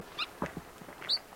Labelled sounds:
Saxaul Sparrow (Passer ammodendri)
- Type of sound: call, nocturnal flight call
- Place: Sevrei, Ömnögovi, Mongolia
- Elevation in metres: 1300
- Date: 2017-05-24 09:00